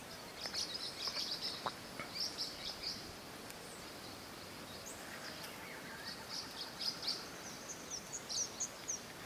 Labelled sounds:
Cobalt-rumped Parrotlet (Forpus xanthopterygius)
- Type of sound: song
- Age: adult
- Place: Taquaral de Goiás, Taquaral de Goiás, Goiás, Brazil
- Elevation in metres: 750
- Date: 2023-11-02 8:11
- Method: in the hand